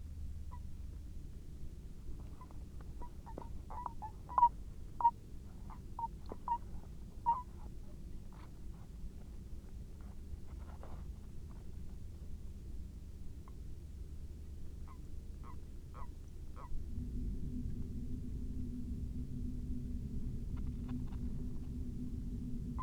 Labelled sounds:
Common Toad (Bufo bufo)
- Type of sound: advertisement call